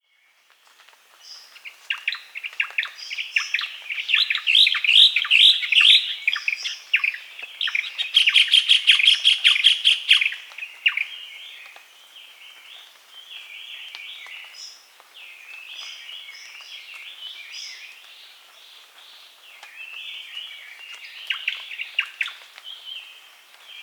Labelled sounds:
Bronzed Drongo (Dicrurus aeneus)
- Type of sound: song
- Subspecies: aeneus
- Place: West end of Oktwin - Paukkhaung Road, Bago Yoma, Bago Region, Myanmar
- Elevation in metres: 240
- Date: 2020-01-09 07:53